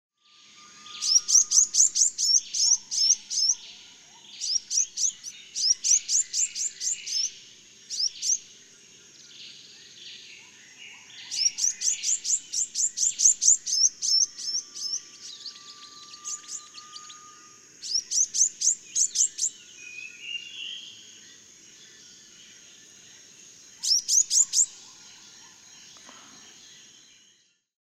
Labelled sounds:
Olive-backed Sunbird (Cinnyris jugularis)
- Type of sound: song
- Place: Rainforest Discovery Center, Sepilok, Sabah, Borneo, Malaysia
- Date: 2017-02-10 08:00